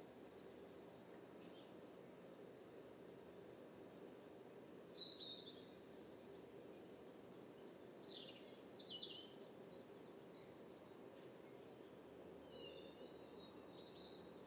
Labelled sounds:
Eurasian Wren (Troglodytes troglodytes)
- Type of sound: song